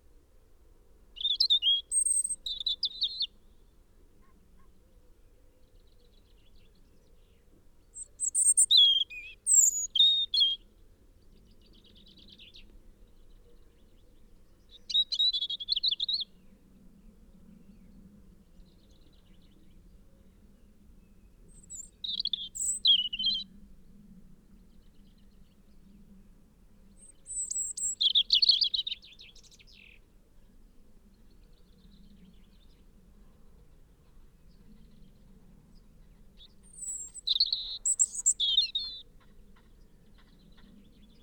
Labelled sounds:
European Robin (Erithacus rubecula)
- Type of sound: song